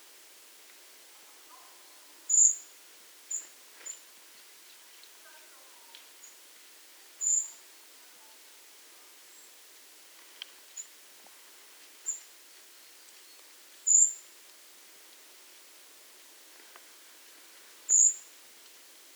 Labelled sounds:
Eurasian Treecreeper (Certhia familiaris)